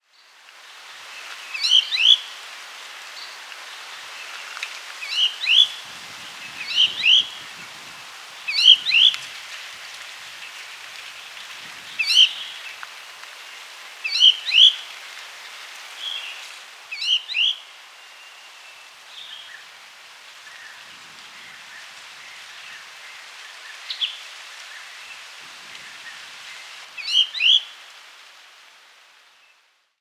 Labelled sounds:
Striated Bulbul (Alcurus striatus)
- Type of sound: call
- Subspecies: paulus
- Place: Doi Lang West Slope, Doi Pha Hom Pok National Park, Fang, Chiang Mai, Thailand
- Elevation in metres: 1700
- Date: 2021-03-22 17:34
- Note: Two birds atop a fruiting tree along a ridgeline